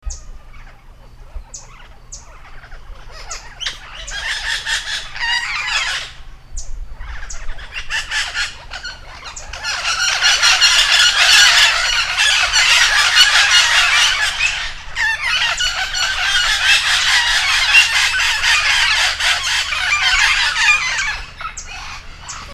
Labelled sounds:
Cuban Amazon (Amazona leucocephala)
- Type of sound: call
- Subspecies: leucocephala
- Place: Playa Larga, Matanzas, Cuba
- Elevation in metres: 10
- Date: 2014-12-04 07:00
- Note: Feeding and preening in large trees surrounding hotel, open area